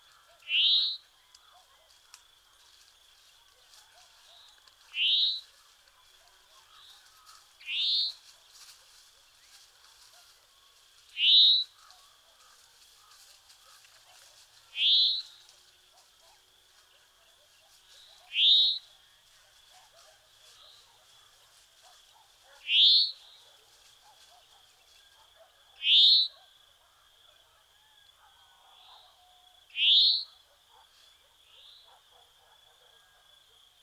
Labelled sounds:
Spotted Towhee (Pipilo maculatus)
- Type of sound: call
- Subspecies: oaxacae
- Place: San Agustín Etla, Oaxaca, Mexico
- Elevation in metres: 1800
- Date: 2020-07-19 07:30
- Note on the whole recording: wildtronics mono amplified, Tascam Dr05 normalized -10db, aufilter